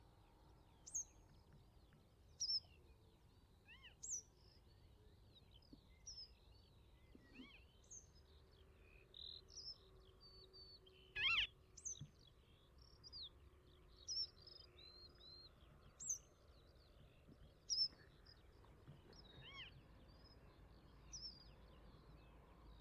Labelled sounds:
Western Marsh Harrier (Circus aeruginosus)
- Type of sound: call
- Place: Gmina Mosina (near Dymaczewo Nowe), Poznański, Wielkopolskie, Poland
- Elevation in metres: 60
- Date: 2018-06-05 08:30